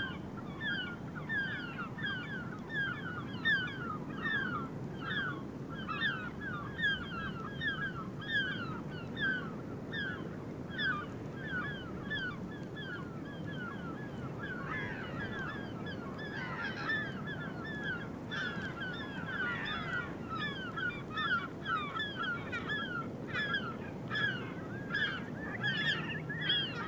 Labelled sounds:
European Herring Gull (Larus argentatus)
- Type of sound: flight call